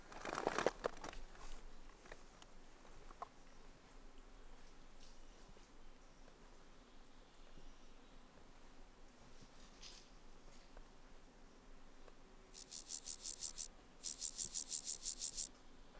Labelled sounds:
Heath Grasshopper (Chorthippus vagans)
- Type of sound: calling song
- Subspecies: dissimilis
- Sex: male
- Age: adult
- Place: Rhodos, Mt. Attaviros, near summit, 2007-06-04 loc4, Greece
- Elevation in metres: 820
- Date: 2007-06-04 16:14